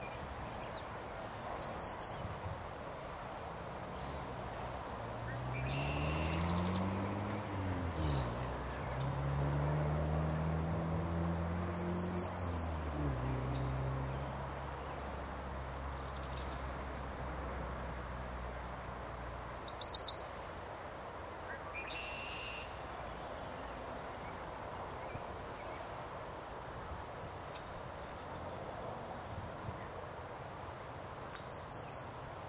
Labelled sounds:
American Redstart (Setophaga ruticilla)
- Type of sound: song
- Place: Peterborough, Peterborough County, Ontario, Canada
- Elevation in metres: 220
- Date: 2015-05-28 06:00
- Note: Young male singing in shrubby edge of deciduous forest